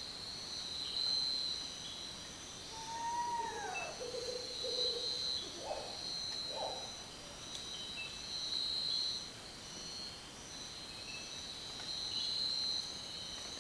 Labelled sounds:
Mottled Owl (Strix virgata)